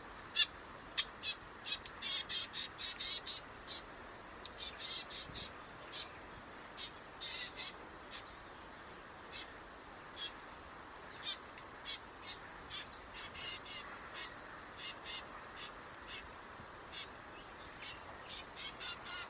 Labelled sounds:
Eurasian Reed Warbler (Acrocephalus scirpaceus)
- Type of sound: begging call